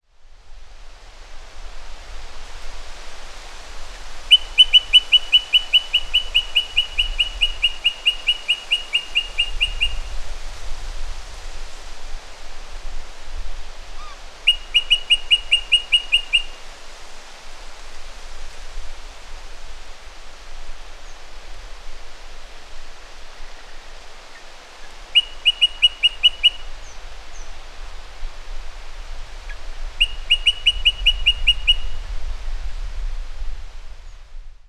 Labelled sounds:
Australian Ringneck (Barnardius zonarius)
- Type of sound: call
- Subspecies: barnardi
- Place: Mount Hope, Cobar Shire Council, New South Wales, Australia
- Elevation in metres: 260
- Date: 2013-01-05 06:00